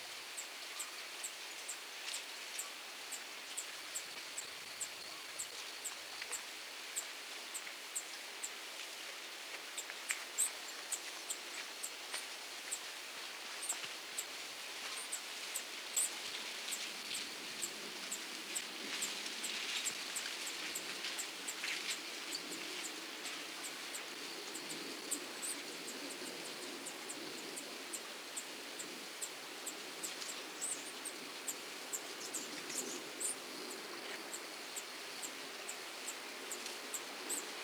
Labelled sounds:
Pale-naped Brushfinch (Atlapetes pallidinucha)
- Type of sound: begging call, call
- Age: adult, juvenile
- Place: Via Nevado del Ruiz, Manizales, Caldas, Colombia
- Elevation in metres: 3550
- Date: 2022-08-07 11:30
- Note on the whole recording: DCB 854-16, adult and hatchling